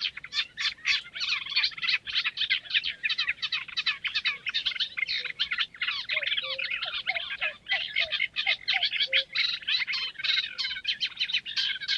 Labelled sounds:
Eurasian Reed Warbler (Acrocephalus scirpaceus)
- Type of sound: song